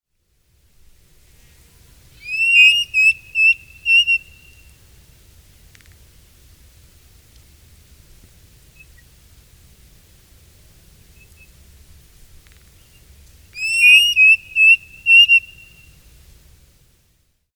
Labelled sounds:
Striped Cuckoo (Tapera naevia)
- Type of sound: duet, subsong
- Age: adult
- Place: Queimados, Rio de Janeiro, Brazil
- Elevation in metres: 60
- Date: 2020-08-23 09:56